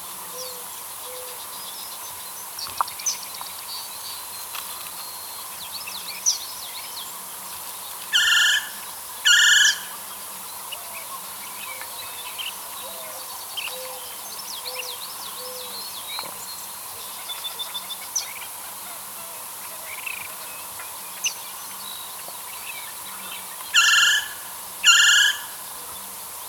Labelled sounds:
Gila Woodpecker (Melanerpes uropygialis)
- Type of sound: call